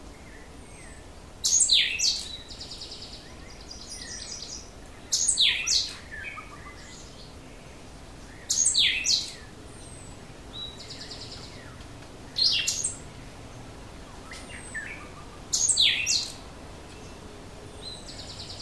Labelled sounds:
Orange-billed Nightingale-Thrush (Catharus aurantiirostris)
- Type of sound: song